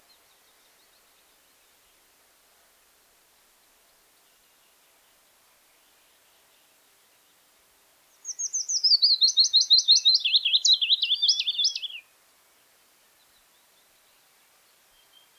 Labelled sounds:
Willow Warbler (Phylloscopus trochilus)
- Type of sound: song
- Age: adult
- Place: Most Imienia św. Kingi (near Stary Sącz), nowosądecki, Małopolskie, Poland
- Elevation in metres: 300
- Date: 2020-06-21 12:30